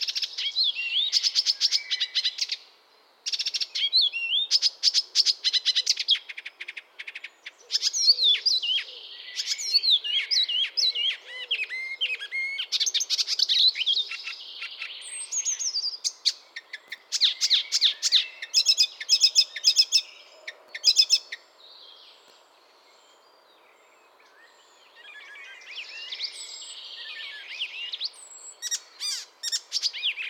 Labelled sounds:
Icterine Warbler (Hippolais icterina)